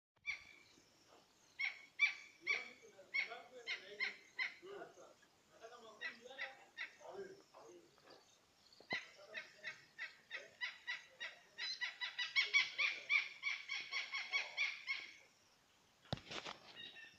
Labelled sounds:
Giant Kingfisher (Megaceryle maxima)
- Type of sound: call, flight call
- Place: Rubondo island NP, Tanzania
- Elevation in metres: 1117
- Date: 2019-06-21 18:42
- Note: a single bird calling on top of a tree near the shore